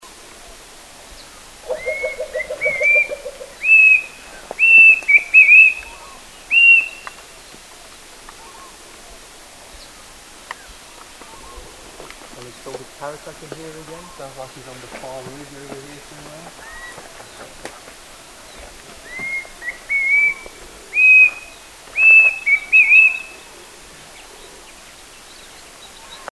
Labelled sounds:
Brush Cuckoo (Cacomantis variolosus)
- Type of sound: song
- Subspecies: tymbonomus
- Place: Roti Island, Indonesia
- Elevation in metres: 10
- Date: 2015-06-19 09:00